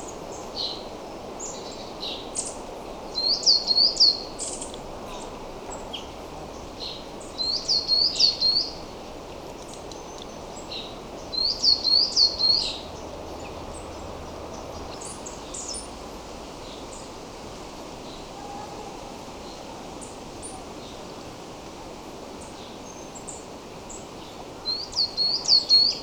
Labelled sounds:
Coal Tit (Periparus ater)
- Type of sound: song